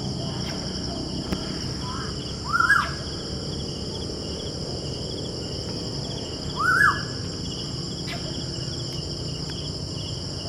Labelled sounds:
Asian Koel (Eudynamys scolopaceus)